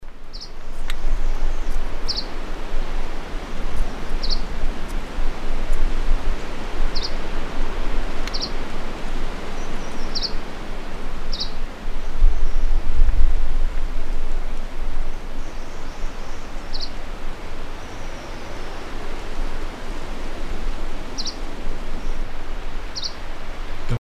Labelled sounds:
Whistler's Warbler (Phylloscopus whistleri)
- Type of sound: call
- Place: Eaglenest Wildlife Sanctuary, Arunachal Pradesh, India
- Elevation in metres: 2800
- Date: 2011-04-22 10:00
- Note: the bird was observed making these calls